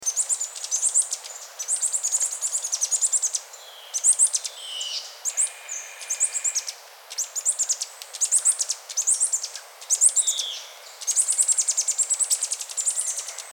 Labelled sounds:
Paradise Tanager (Tangara chilensis)
- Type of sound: call
- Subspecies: caelicolor
- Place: La Escalera, Sierra de Lema, Bolívar, Venezuela
- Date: 2007-01-01 10:20
- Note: calls from a flock of about 20 birds